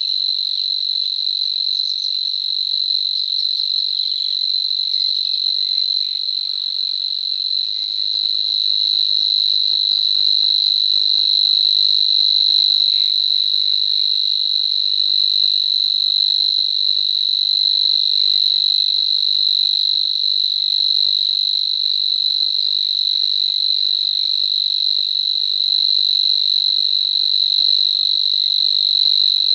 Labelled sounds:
Savi's Warbler (Locustella luscinioides)
- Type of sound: song